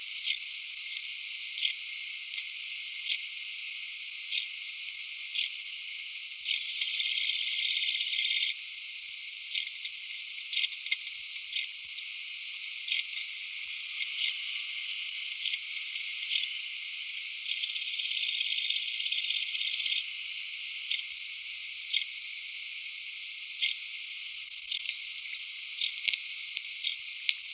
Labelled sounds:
Italian Bush-cricket (Montana stricta)
- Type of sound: calling song
- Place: Abruzzo, Maiella near Popoli, Italy
- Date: 1978-08-18 09:30